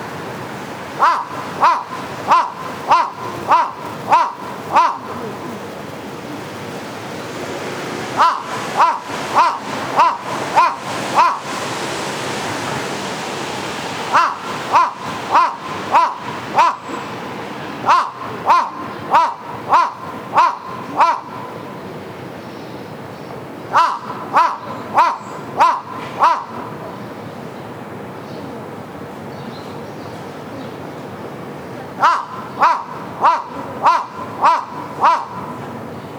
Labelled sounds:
Large-billed Crow (Corvus macrorhynchos)
- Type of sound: call
- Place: Sapporo, Hokkaido, Japan
- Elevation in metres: 20
- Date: 2023-10-29 07:30